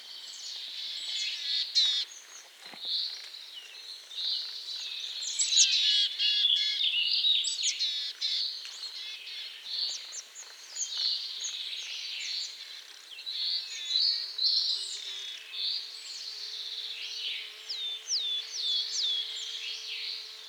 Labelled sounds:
Willow Tit (Poecile montanus)
- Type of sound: call
- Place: Col de la Faucille, Ain, France
- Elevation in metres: 1300
- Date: 2018-06-25 06:30